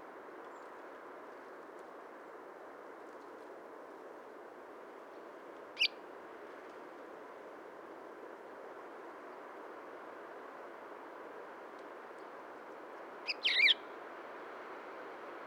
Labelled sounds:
Tenerife Blue Chaffinch (Fringilla teydea)
- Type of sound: call